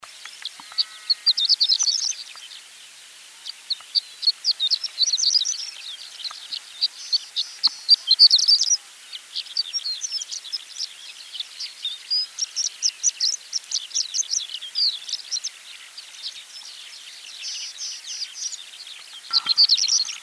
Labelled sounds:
Horned Lark (Eremophila alpestris)
- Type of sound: song
- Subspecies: brandti
- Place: Bayan Nuur, Mongolia
- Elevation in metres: 950
- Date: 2018-06-19 05:27